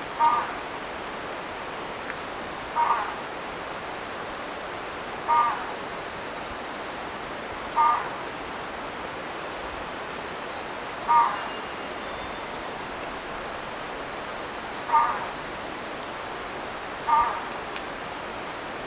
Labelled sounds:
Keel-billed Motmot (Electron carinatum)
- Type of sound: call